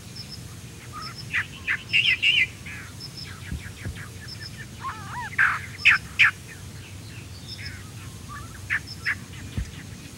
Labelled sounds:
Long-tailed Mockingbird (Mimus longicaudatus)
- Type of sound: song